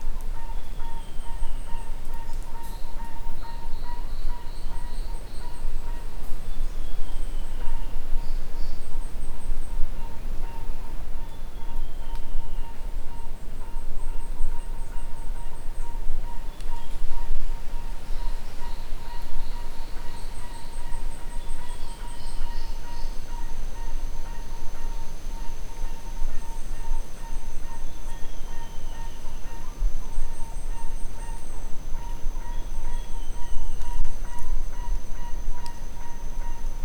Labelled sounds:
Crested Guan (Penelope purpurascens)
- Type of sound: song
- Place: Parque Nacional San Lorenzo, Colón Province, Panama
- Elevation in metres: 140
- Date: 2018-12-30 11:22
- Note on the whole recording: The guans were quite far away